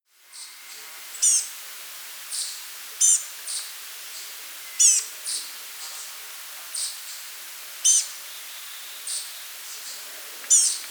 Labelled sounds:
Blue-grey Gnatcatcher (Polioptila caerulea)
- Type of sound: begging call
- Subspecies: caerulea
- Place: Sherburne NWR, Sherburne, Minnesota, United States
- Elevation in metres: 300
- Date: 2018-07-29 13:00